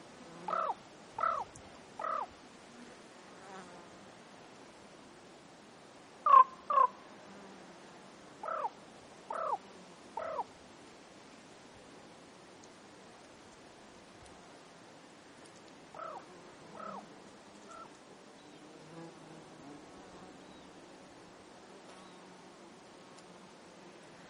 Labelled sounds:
Northern Raven (Corvus corax)
- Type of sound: call